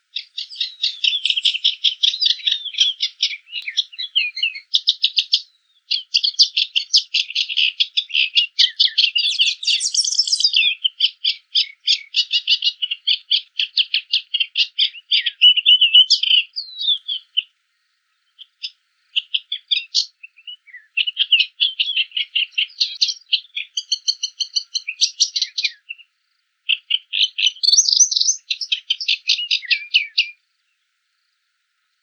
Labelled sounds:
African Reed Warbler (Acrocephalus baeticatus)
- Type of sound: song
- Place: Klerksdorp (near Orkney), Southern DC, North West, South Africa
- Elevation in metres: 1300
- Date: 2018-12-09 03:30
- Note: Noise reduced